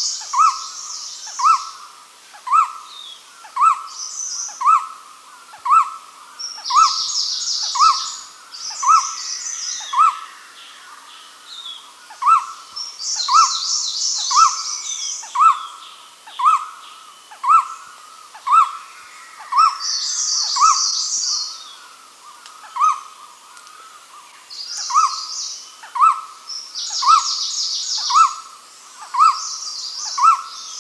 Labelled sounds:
Golden-throated Barbet (Psilopogon franklinii)
- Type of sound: song